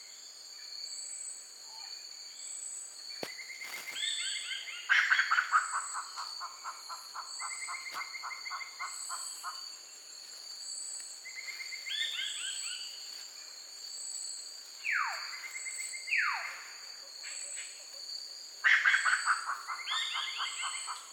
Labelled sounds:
Malayan Peacock-Pheasant (Polyplectron malacense)
- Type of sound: call